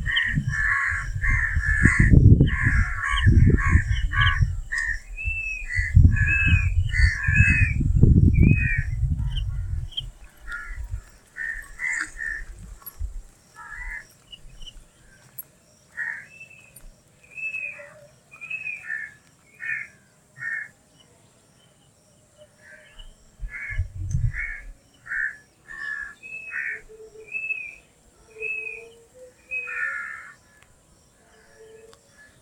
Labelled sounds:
Grey-bellied Cuckoo (Cacomantis passerinus)